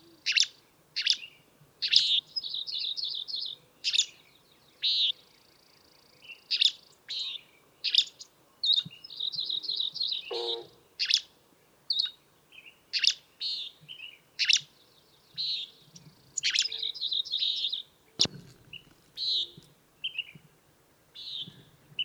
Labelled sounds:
Common Nighthawk (Chordeiles minor)